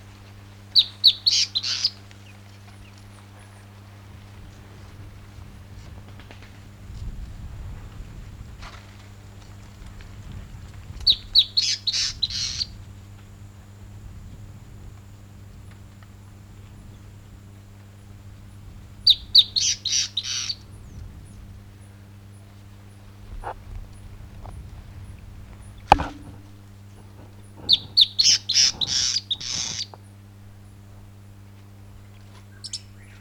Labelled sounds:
Streak-headed Antbird (Drymophila striaticeps)
- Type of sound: call